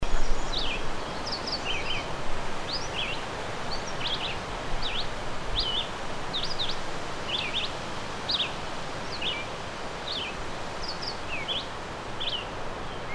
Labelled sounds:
Red-eyed Vireo (Vireo olivaceus)
- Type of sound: song
- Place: Mesa Trailhead, Boulder County, Colorado, United States
- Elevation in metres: 1700
- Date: 2015-06-09 05:15